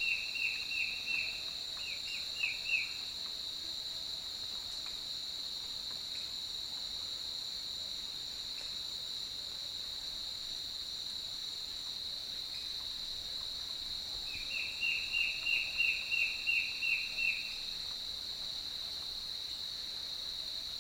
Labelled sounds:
Black-headed Antbird (Percnostola rufifrons)